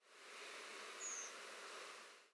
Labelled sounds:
Redwing (Turdus iliacus)
- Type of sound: nocturnal flight call
- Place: Bardanac (near Pessac), Gironde, Nouvelle-Aquitaine, France
- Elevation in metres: 30
- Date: 2021-03-30 23:00